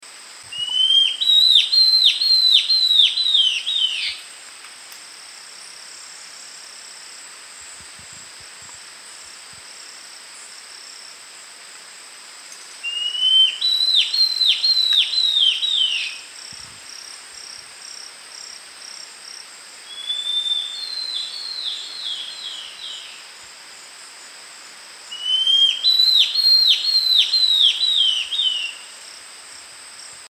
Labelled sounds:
Chestnut-crested Antbird (Rhegmatorhina cristata)
- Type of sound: song
- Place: Pueblo Nuevo, Mitú, Colombia
- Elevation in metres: 200
- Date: 2014-02-17